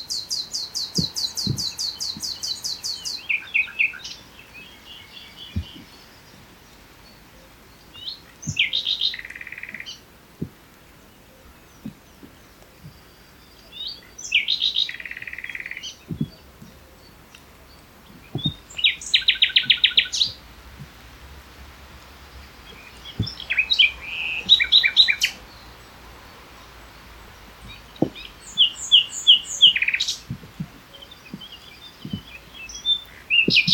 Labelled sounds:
Common Nightingale (Luscinia megarhynchos)
- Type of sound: song